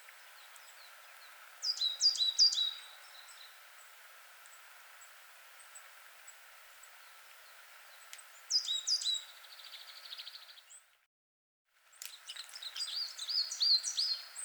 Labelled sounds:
Coal Tit (Periparus ater)
- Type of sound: song